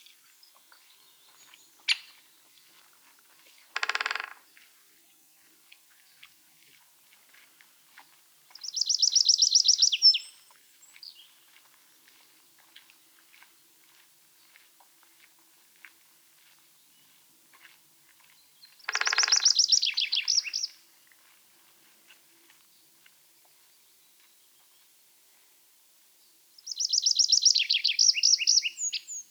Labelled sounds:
Tree Pipit (Anthus trivialis)
- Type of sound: song